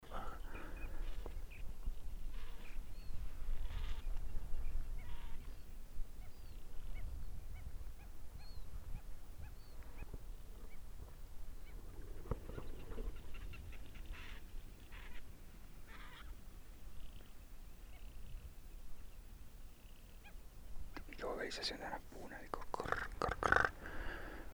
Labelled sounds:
Puna Teal (Spatula puna)
- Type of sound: call
- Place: A 4 km al SW de Abra Pampa, Jujuy, Argentina
- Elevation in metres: 3500
- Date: 2012-02-13 10:00